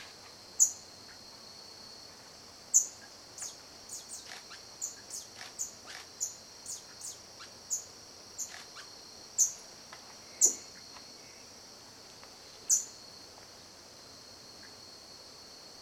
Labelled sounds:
Violet Sabrewing (Campylopterus hemileucurus)
- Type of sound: call
- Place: Reserva Natural Privada Chajbaoc, Alta Verapaz, Guatemala
- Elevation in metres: 1300
- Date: 2015-12-23 08:00